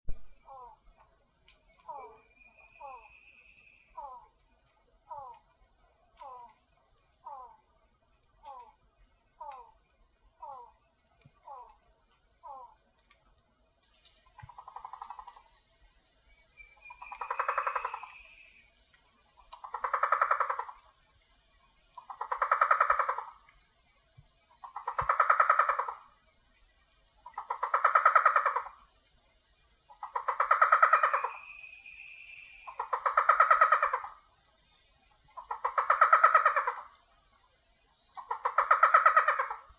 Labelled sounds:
Cryptic Forest Falcon (Micrastur mintoni)
- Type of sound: call, song
- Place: Carajás National Park - Parauapebas - Pará - Brasíl, Brazil
- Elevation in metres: 170
- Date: 2017-05-12 09:30